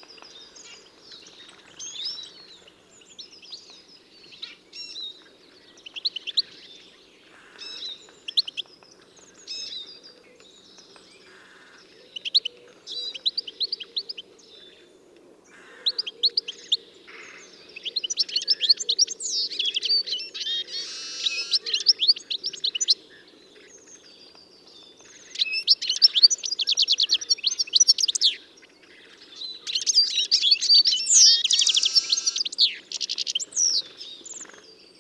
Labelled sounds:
European Goldfinch (Carduelis carduelis)